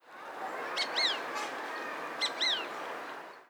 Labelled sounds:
Black Drongo (Dicrurus macrocercus)
- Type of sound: call
- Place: Mellat Park, Minab, Hormozgan Province, Iran
- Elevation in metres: 40
- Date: 2019-12-02 15:45